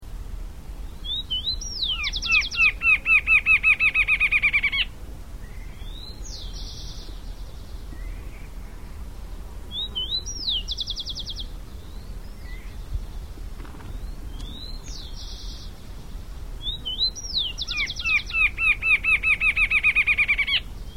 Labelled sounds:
Rufous-collared Sparrow (Zonotrichia capensis)
- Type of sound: Song
- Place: Halfway Guadalupe and Abra Tabla; Vallegrande, Santa Cruz, Bolivia
- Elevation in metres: 2200
- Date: 1993-02-02
- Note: Midday